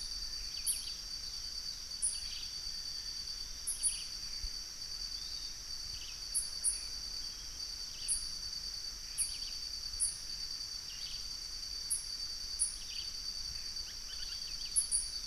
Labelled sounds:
Uniform Finch (Haplospiza unicolor)
- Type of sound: call